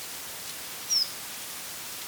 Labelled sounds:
Dunnock (Prunella modularis)
- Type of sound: call
- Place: Tanoeiro, Castro Marim, Faro, Portugal
- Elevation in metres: 80
- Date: 2020-02-17 16:46
- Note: Recorder left to record in the garden. Recorder: Zoom H1n. Windscreen: Zoom WSU-1 Editing: Audacity (High-pass filter 4000Hz/6dB, sound normalized to -3dB)